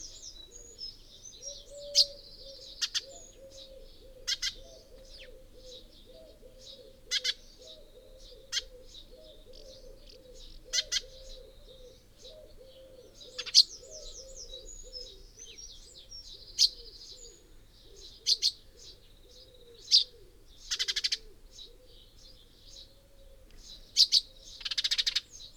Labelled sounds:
Eurasian Tree Sparrow (Passer montanus)
- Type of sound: call
- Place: Ryedale District (near Helperthorpe), North Yorkshire, England, United Kingdom
- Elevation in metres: 80
- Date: 2014-07-14 06:35